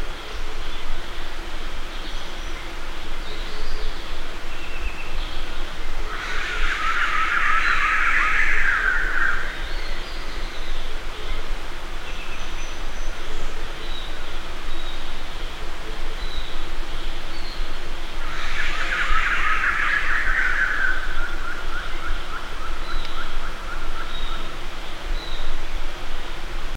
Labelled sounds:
White-crested Laughingthrush (Garrulax leucolophus)